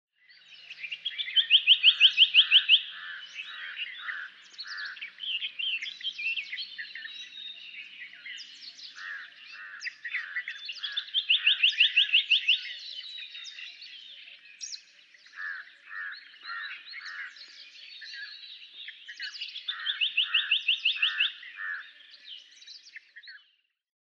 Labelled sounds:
Black-headed Cuckooshrike (Lalage melanoptera)
- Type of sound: song
- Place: Mysore-Ooty Rooad, The Nilgiris County, Tamil Nadu, India
- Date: 2017-04-18 7:30